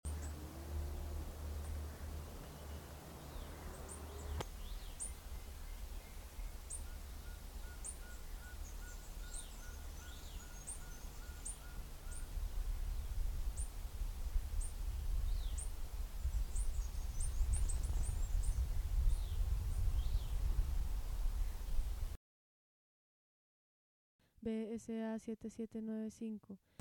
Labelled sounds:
Blue-and-black Tanager (Tangara vassorii)